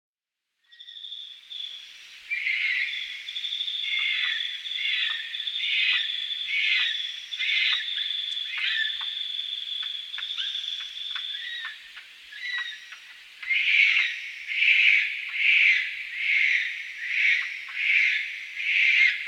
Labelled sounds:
Eastern Barn Owl (Tyto javanica)
- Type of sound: call
- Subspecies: delicatula
- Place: Warrumbungle National Park, New South Wales, Australia
- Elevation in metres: 460
- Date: 2015-03-31 05:00
- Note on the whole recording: Long series of calls, possibly two birds interacting towards end of recording, though not seen